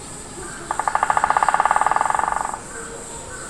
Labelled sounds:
White-backed Woodpecker (Dendrocopos leucotos)
- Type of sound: drumming
- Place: Sangdang Sanseong, Cheongju, Chungcheongbuk-do, South Korea
- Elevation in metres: 380
- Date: 2014-10-09 08:48